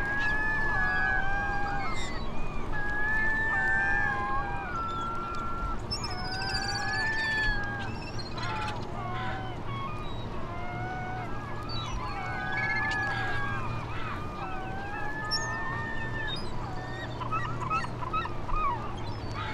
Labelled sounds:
Short-billed Gull (Larus brachyrhynchus)
- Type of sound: call